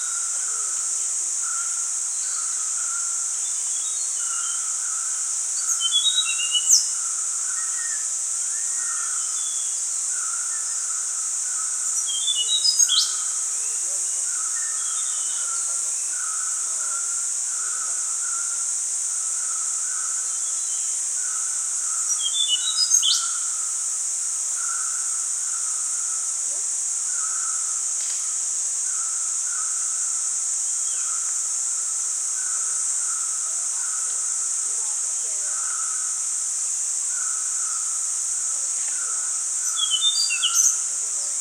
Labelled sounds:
Tickell's Blue Flycatcher (Cyornis tickelliae)
- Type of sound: song